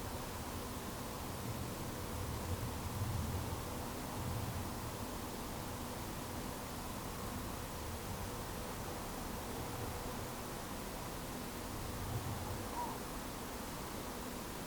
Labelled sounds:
Eurasian Bittern (Botaurus stellaris)
- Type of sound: nocturnal flight call